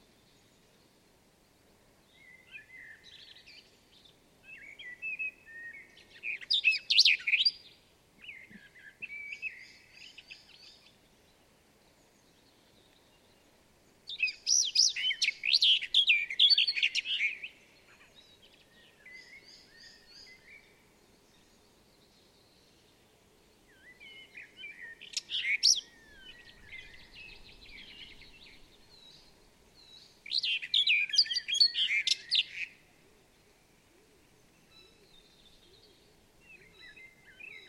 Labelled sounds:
Barred Warbler (Curruca nisoria)
- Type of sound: song